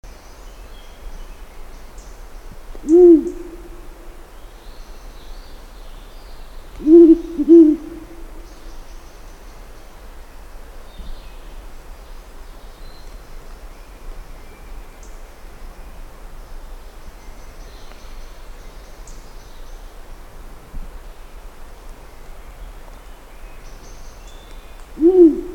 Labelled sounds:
Ural Owl (Strix uralensis)
- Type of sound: song
- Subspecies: macroura
- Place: Slavíč, Horní Lomná (FM), Czech Republic
- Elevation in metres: 820
- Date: 2004-04-05 18:35
- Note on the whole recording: hooting of a male